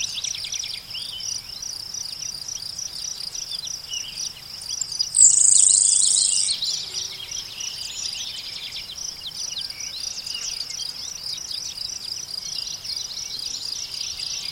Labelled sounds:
Grasshopper Sparrow (Ammodramus savannarum)
- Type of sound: song